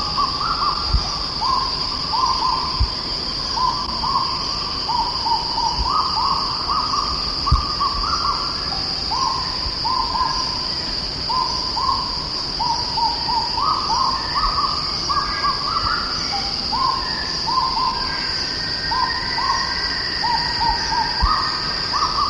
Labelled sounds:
Kagu (Rhynochetos jubatus)